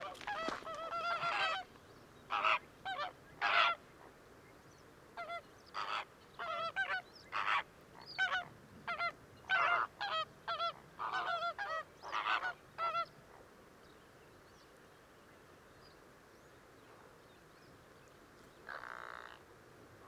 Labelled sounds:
Greater Flamingo (Phoenicopterus roseus)
- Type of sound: call
- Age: adult
- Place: La Janda (near El Cañal), Cádiz, Andalucía, Spain
- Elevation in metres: 10
- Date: 2022-03-25 14:00
- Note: Little flock feeding on the marshes